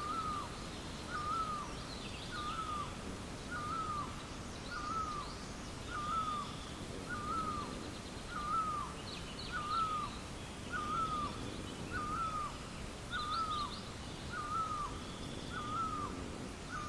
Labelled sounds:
Great Barbet (Psilopogon virens)